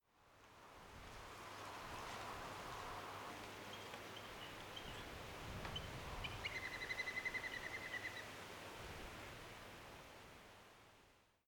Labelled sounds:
Little Grebe (Tachybaptus ruficollis)
- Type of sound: flight call
- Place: Great Britain (near Stanford Bridge), Worcestershire, England, United Kingdom
- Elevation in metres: 40
- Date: 2019-08-17 01:11